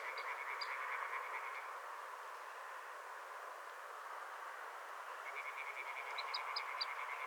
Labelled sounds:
Little Stint (Calidris minuta)
- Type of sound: call
- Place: Senlisse, Yvelines, Île-de-France, France
- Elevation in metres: 180
- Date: 2015-05-24 22:30
- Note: Migrant bird coming to a halt